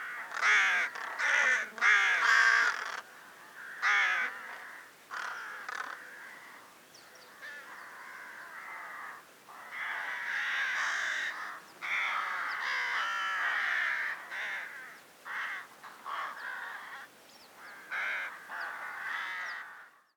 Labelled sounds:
Rook (Corvus frugilegus)